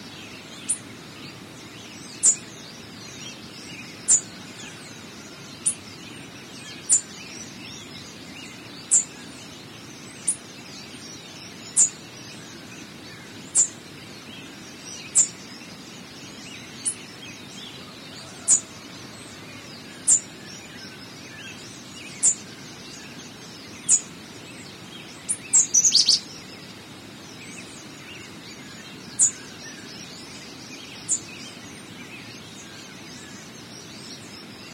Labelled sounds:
Pale-headed Brushfinch (Atlapetes pallidiceps)
- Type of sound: song